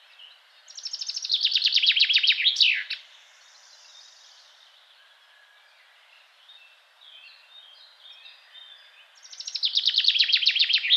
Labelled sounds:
Common Chaffinch (Fringilla coelebs)
- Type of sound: song